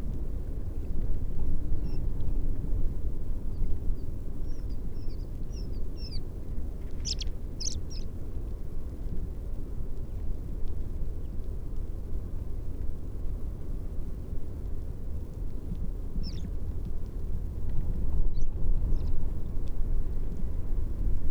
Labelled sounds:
Horned Lark (Eremophila alpestris)
- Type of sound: flight call
- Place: Oostvoorne, Voorne aan Zee, Zuid-Holland, Netherlands
- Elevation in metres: 10
- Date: 2024-01-13 09:30